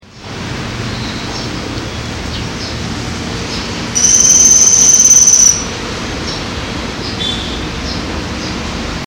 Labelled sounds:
Philippine Pygmy Woodpecker (Yungipicus maculatus)
- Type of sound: call
- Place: Balintawak, Quezon City, Metro Manila, Philippines
- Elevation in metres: 30
- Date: 2014-05-26 13:26